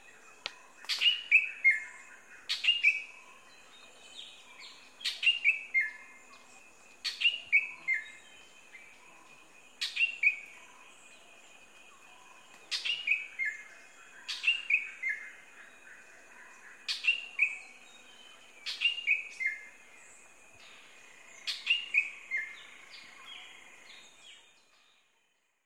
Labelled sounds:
Shining Drongo (Dicrurus atripennis)
- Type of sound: song
- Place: Forêt classée du Mont Tonkoui, Man, Montagnes District, Ivory Coast
- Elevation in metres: 1100
- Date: 2020-01-11 12:00
- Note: Singing within a mixed species flock